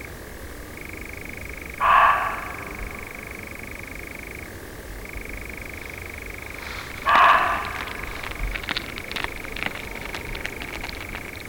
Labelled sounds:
European Nightjar (Caprimulgus europaeus)
- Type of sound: song